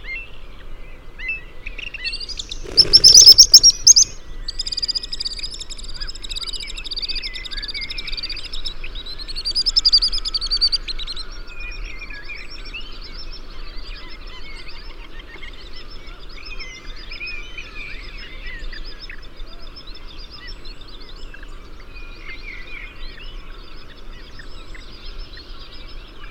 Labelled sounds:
Common Sandpiper (Actitis hypoleucos)